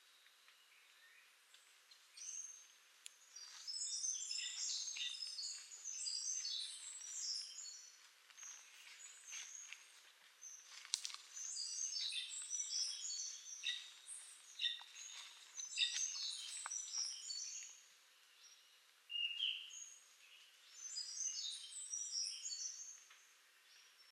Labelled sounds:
Rufous-browed Wren (Troglodytes rufociliatus)
- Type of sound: song